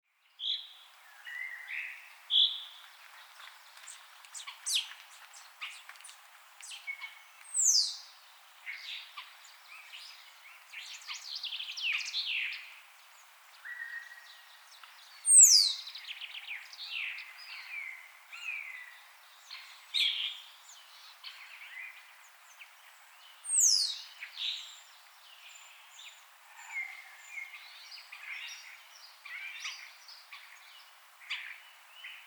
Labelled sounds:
Common Starling (Sturnus vulgaris)
- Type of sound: song
- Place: Gmina Iłowo-Osada (near Iłowo-Osada), Działdowo County, Warmian-Masurian Voivodeship, Poland
- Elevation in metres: 170
- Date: 2014-04-06 08:00
- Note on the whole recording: Bird next to a hollow. Habitat: old deciduous forest